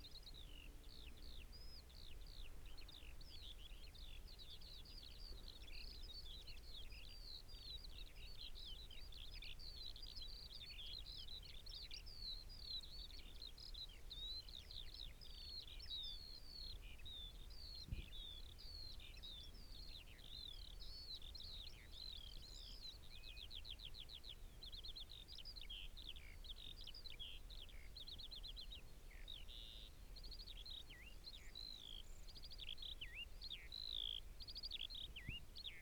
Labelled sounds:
Eurasian Skylark (Alauda arvensis)
- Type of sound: song